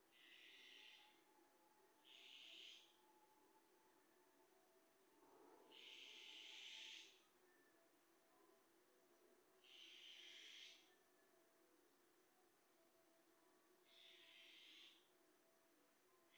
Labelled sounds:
Azure-winged Magpie (Cyanopica cyanus)